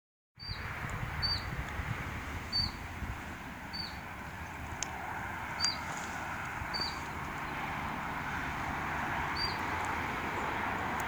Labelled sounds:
Common Chiffchaff (Phylloscopus collybita)
- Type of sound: call
- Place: Sakarya, Baf, Cyprus
- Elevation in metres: 70
- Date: 2014-12-14 15:00